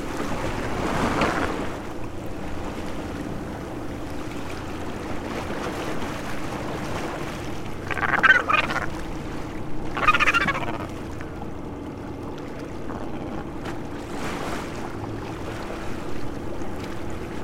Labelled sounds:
Antipodean Albatross (Diomedea antipodensis)
- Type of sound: call